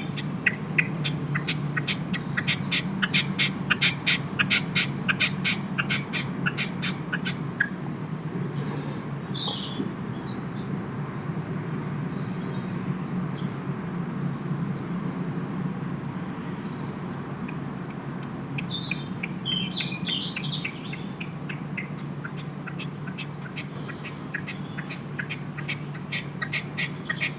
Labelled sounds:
Red-legged Partridge (Alectoris rufa)